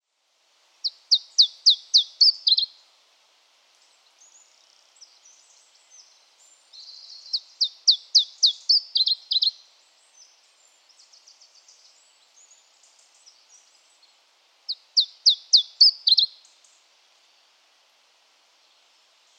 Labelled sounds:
Iberian Chiffchaff (Phylloscopus ibericus)
- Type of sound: song
- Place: Xinzo, Brión, A Coruña, Galicia, Spain
- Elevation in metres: 100
- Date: 2022-04-12 13:30